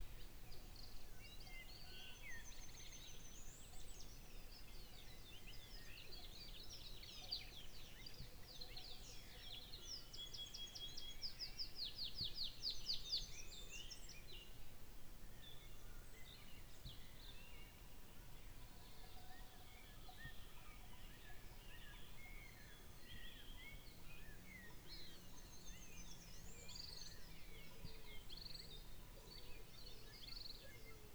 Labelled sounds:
Atlantic Canary (Serinus canaria)
- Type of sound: song
- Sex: male
- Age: adult
- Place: Mata do Estado, Portugal
- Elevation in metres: 300
- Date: 2023-07-02 21:28